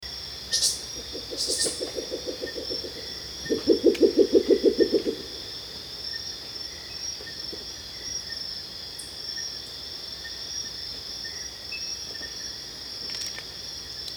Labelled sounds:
Spectacled Owl (Pulsatrix perspicillata)
- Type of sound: duet, song
- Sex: female, male
- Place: Camacan, Bahia, Brazil
- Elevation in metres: 190
- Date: 2020-09-03 22:00